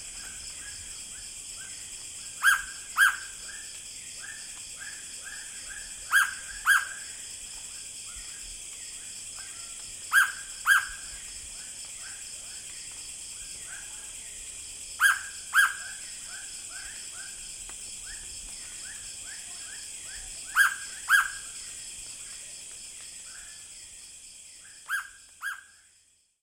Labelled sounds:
Hooded Pitta (Pitta sordida)
- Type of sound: song